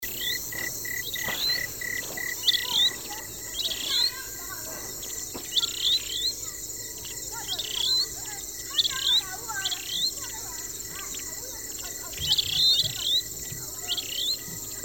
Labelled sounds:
Four-banded Sandgrouse (Pterocles quadricinctus)
- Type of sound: call
- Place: Folonzo, Foret Classé Comoe-Leraba, Cascades, Burkina Faso
- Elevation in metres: 280
- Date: 2012-12-10 18:19
- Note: At dusk, at a little pond near the village of Folonzo